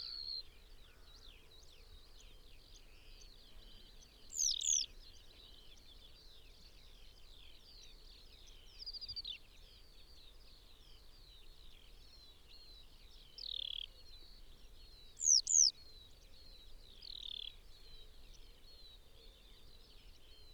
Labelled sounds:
Western Yellow Wagtail (Motacilla flava)
- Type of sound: call